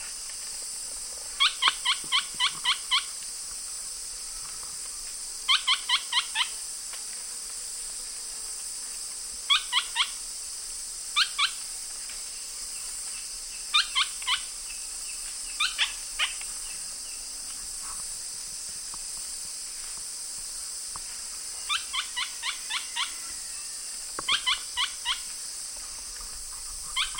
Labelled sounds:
Rufous Twistwing (Cnipodectes superrufus)
- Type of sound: call